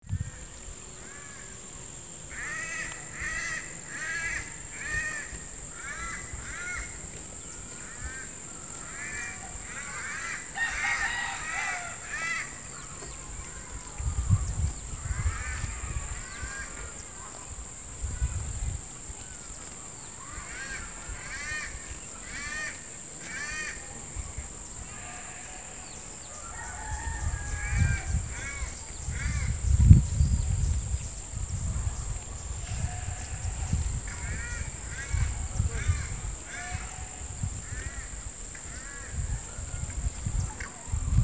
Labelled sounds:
Cuban Palm Crow (Corvus minutus)
- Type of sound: call
- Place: Najasa, Camagüey, Cuba
- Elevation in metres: 110
- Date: 2018-10-24 09:06
- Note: Heard and seen a small flock (8) along side of the road